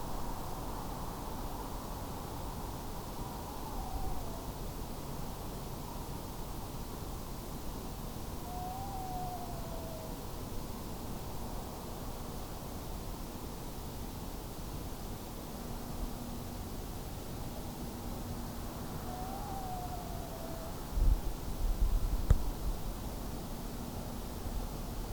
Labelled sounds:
Eastern Screech Owl (Megascops asio)
- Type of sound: song
- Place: Lizard Tail Swamp Preserve, Cape May County, New Jersey, United States
- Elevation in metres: 0
- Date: 2017-01-18 23:54